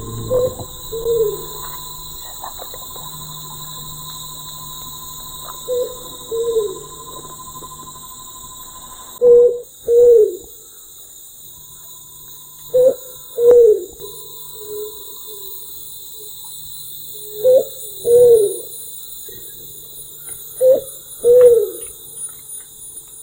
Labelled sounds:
Bornean Ground Cuckoo (Carpococcyx radiceus)